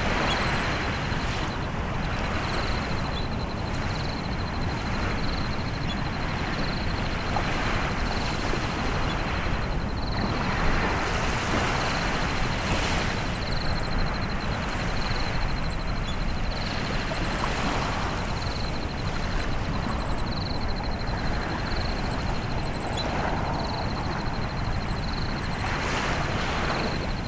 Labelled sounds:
Beach Stone-curlew (Esacus magnirostris)
- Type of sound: call